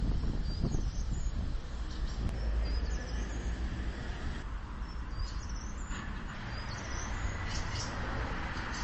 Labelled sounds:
Short-toed Treecreeper (Certhia brachydactyla)
- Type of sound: song
- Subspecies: brachydactyla
- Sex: male
- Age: adult
- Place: Gmina Kęty (near Kęty), Powiat oświęcimski, Małopolskie, Poland
- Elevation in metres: 280
- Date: 2021-05-19 13:10
- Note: cuts from longer recording